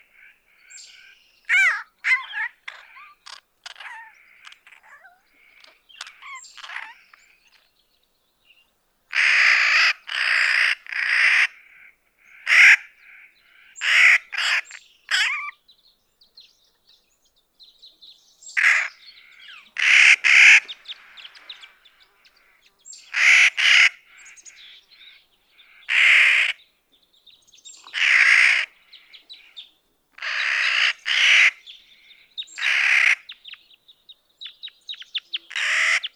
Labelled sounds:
Clark's Nutcracker (Nucifraga columbiana)
- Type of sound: whisper song and calls